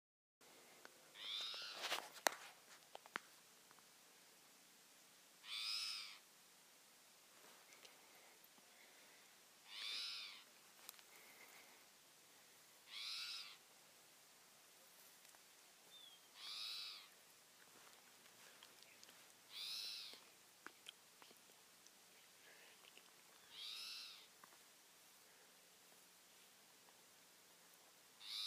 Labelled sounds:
Spotted Towhee (Pipilo maculatus)
- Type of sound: call
- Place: Arteaga, Coahuila de Zaragoza, Mexico
- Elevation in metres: 2000
- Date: 2017-10-15 10:30